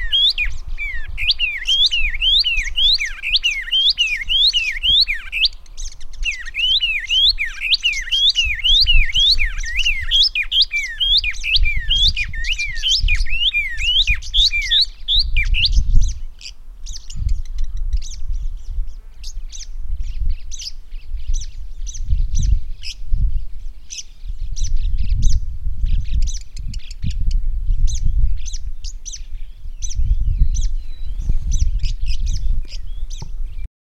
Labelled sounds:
Karamoja Apalis (Apalis karamojae)
- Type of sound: song